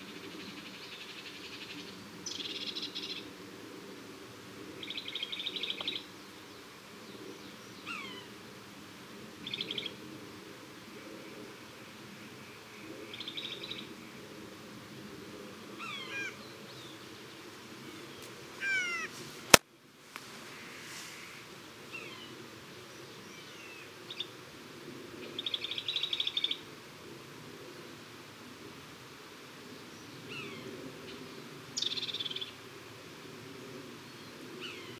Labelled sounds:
Juniper Titmouse (Baeolophus ridgwayi)
- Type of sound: call, song
- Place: Dechambeau Creek, NW Mono Basin, Mono County, California, United States
- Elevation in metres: 2100
- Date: 2017-07-22 07:30
- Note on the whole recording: Edited from a longer recording - cut and pasted the song-like vocalizations from a longer recording. I often hear JUTI, but seldom these types of more complex song-like vocalizations. Pair moving through property, they did not nest here